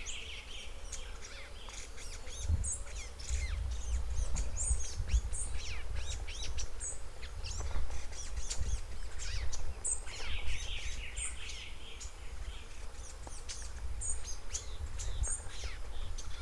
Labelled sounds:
Black-goggled Tanager (Trichothraupis melanops)
- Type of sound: song